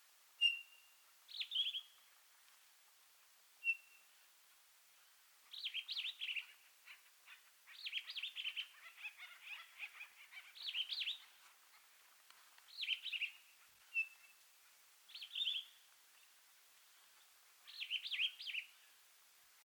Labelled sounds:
Townsend's Solitaire (Myadestes townsendi)